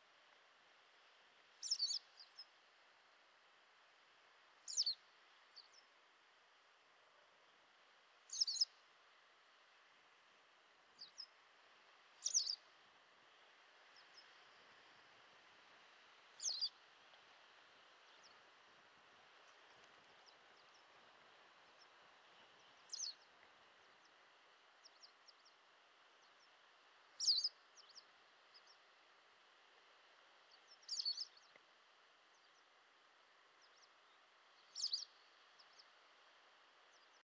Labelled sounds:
White Wagtail (Motacilla alba)
- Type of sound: call